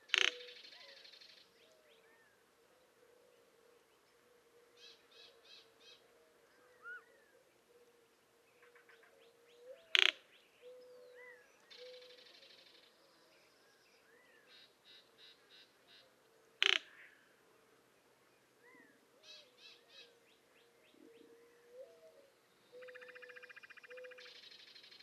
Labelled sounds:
Greater Roadrunner (Geococcyx californianus)
- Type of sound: bill rattle